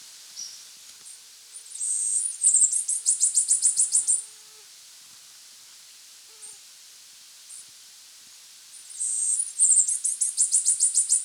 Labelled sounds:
Slate-colored Seedeater (Sporophila schistacea)